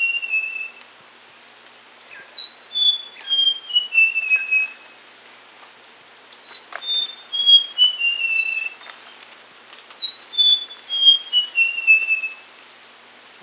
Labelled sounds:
Papuan Logrunner (Orthonyx novaeguineae)
- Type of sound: song